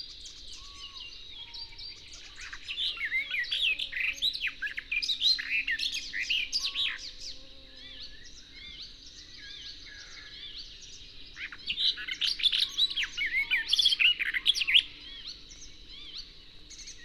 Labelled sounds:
Barred Warbler (Curruca nisoria)
- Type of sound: song